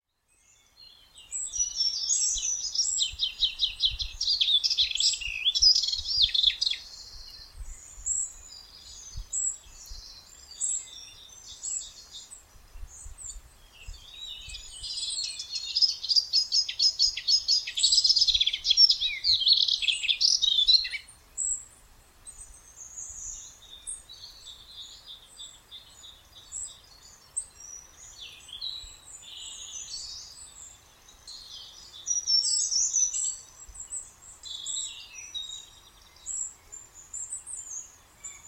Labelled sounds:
Melodious Warbler (Hippolais polyglotta)
- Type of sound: song
- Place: Margem do Rio Minho, Vila Nova de Cerveira, Viana do Castelo, Portugal
- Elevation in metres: 0
- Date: 2023-05-27 12:00